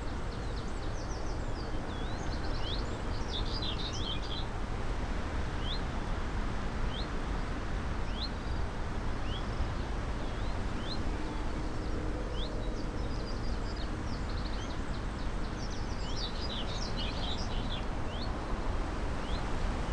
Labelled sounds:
Common Chiffchaff (Phylloscopus collybita)